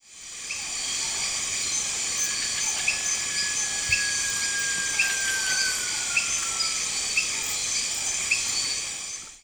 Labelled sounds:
White-winged Potoo (Nyctibius leucopterus)
- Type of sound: song
- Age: adult
- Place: Fredberg logging road, Sipaliwini, Suriname
- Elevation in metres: 90
- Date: 2023-02-28 21:30